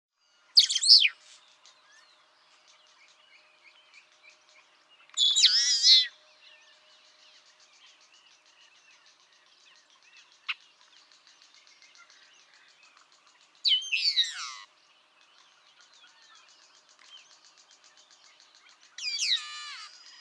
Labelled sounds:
Yellow-winged Blackbird (Agelasticus thilius)
- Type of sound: call
- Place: Laguna de Santa Elena, Quillón, Chile
- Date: 2018-12-06 06:30